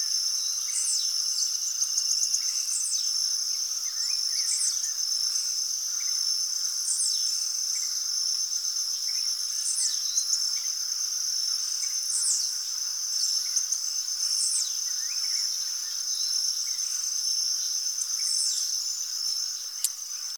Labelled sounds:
Blue-black Grassquit (Volatinia jacarina)
- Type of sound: song